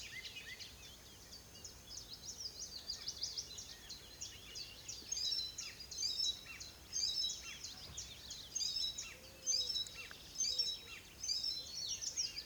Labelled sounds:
Icterine Warbler (Hippolais icterina)
- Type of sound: song